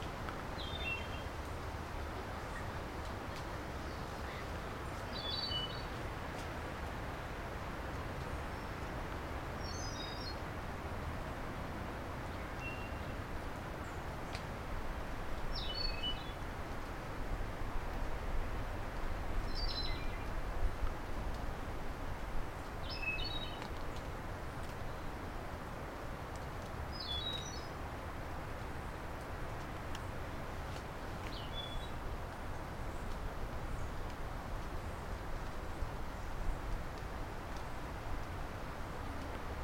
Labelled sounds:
Ruddy-capped Nightingale-Thrush (Catharus frantzii)
- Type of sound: song